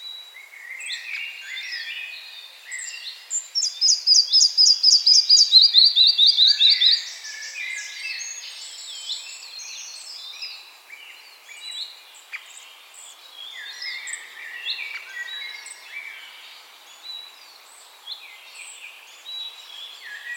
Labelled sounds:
Red-breasted Flycatcher (Ficedula parva)